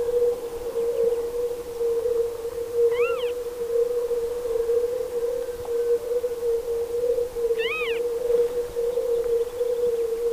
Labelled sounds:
Western Marsh Harrier (Circus aeruginosus)